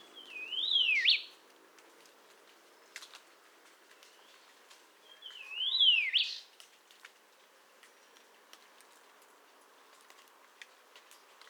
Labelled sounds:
Sunda Bush Warbler (Horornis vulcanius)
- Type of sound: song